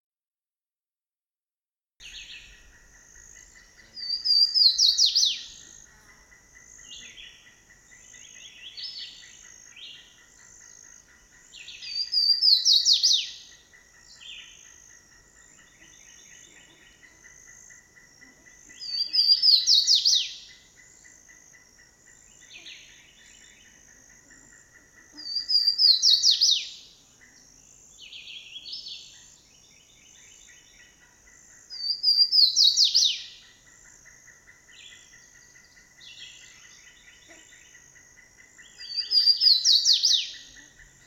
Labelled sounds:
Swainson's Warbler (Limnothlypis swainsonii)
- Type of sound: song
- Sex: male
- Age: adult
- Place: Steinhatchee Springs Unit SRWMD, Lafayette County, Florida, United States
- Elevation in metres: 10
- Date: 2022-04-26 08:30
- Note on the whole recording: Bird was singing vigorously alongside dirt road in known breeding location at extreme SE end of breeding range. 2 second silence inserted at beginning and end of clip. Very minor noise reduction in Audacity